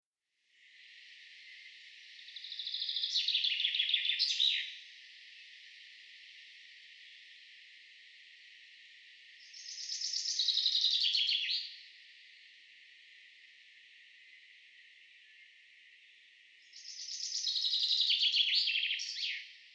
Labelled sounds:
Common Chaffinch (Fringilla coelebs)
- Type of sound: song
- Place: Waharday, Luxembourg, Belgium
- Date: 2007-05-12 18:30